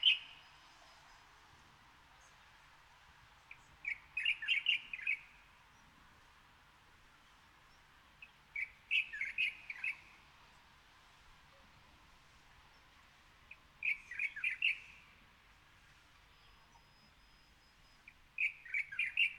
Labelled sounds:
Light-vented Bulbul (Pycnonotus sinensis)
- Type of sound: song